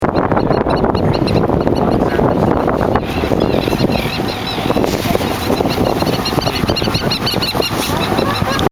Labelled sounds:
Antarctic Tern (Sterna vittata)
- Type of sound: flight call
- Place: Paradise Harbour, Antarctic Peninsula, Antarctica
- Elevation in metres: 0
- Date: 2012-01-26 10:00